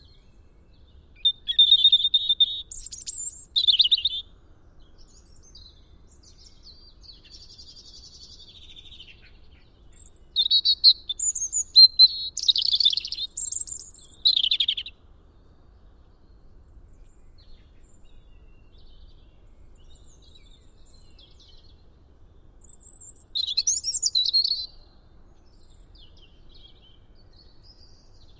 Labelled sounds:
European Robin (Erithacus rubecula)
- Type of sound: song